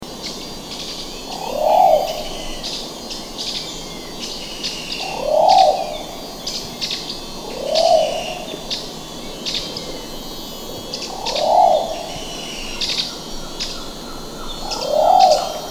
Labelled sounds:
Plumbeous Pigeon (Patagioenas plumbea)
- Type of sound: canto
- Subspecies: wallacei
- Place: Mutum - Transecto 06 - MD, Porto Velho-RO, Rondônia, Brazil
- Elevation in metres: 100
- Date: 2015-10-30 06:15
- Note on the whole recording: remarks:2 indivíduos; habitat:Amazônia - Campinarana; recorder:Sony PCM-M10; microphone:Sennheiser ME-066; volume setting:7.; weather:Nublado